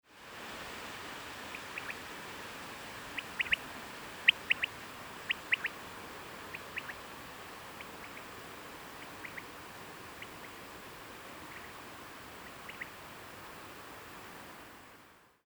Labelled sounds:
Common Quail (Coturnix coturnix)
- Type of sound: nocturnal flight call, song
- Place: Holmfirth, West Yorkshire, England, United Kingdom
- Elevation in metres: 150
- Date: 2022-05-26 00:38